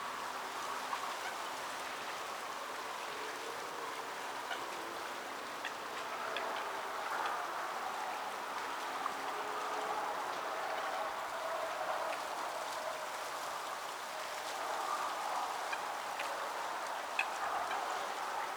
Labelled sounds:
American Coot (Fulica americana)
- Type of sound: call